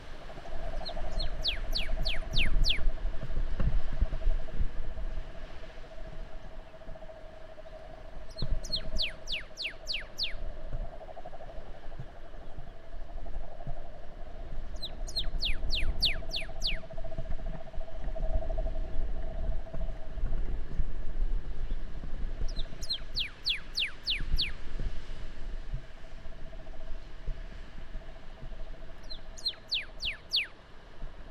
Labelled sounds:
Pyrrhuloxia (Cardinalis sinuatus)
- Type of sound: song
- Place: General Bravo, Nuevo León, Mexico
- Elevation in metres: 260
- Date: 2017-04-11 10:00